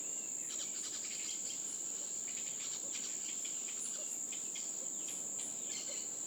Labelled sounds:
Brown-throated Parakeet (Eupsittula pertinax)
- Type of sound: call
- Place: Santa Marta, Santa Marta, Magdalena, Colombia
- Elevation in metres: 20
- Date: 2017-10-01 06:00
- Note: also there is Brotogeris jugularis